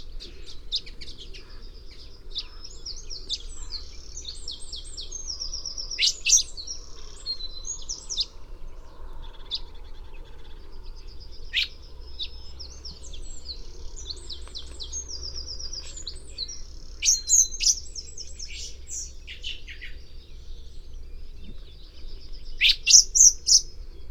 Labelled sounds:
Common Blackbird (Turdus merula)
- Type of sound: call